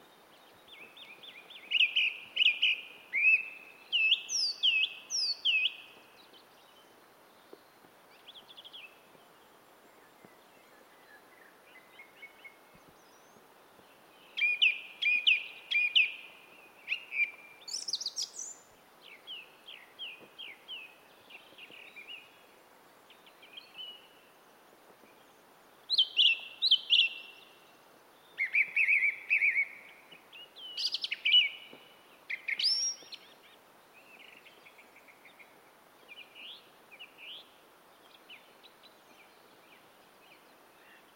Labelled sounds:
Song Thrush (Turdus philomelos)
- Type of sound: song
- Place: Montmaur, Hautes-Alpes, Provence-Alpes-Côte d'Azur, France
- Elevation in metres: 1400
- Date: 2019-05-31 18:30